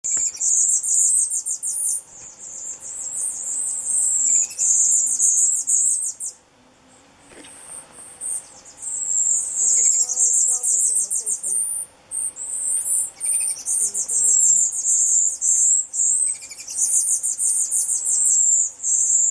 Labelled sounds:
Tanager Finch (Oreothraupis arremonops)
- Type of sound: song
- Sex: female, male
- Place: Alto de Ventanas, Colombia
- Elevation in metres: 2900
- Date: 2013-10-26 12:00